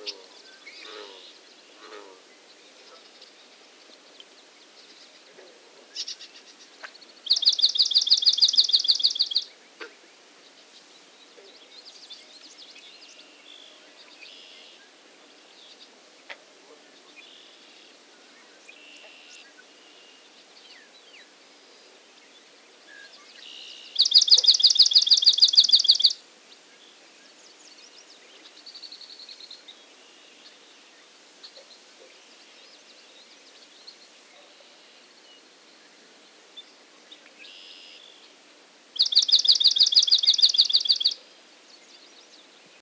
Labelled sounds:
Swamp Sparrow (Melospiza georgiana)
- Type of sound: song